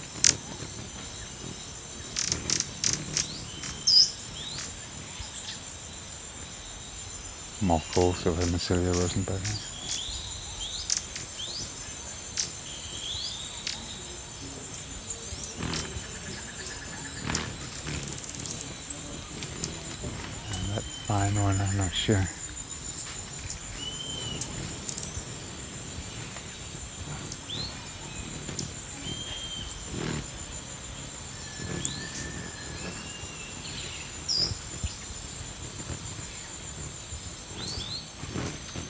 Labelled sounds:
Purple-chested Hummingbird (Polyerata rosenbergi)
- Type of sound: call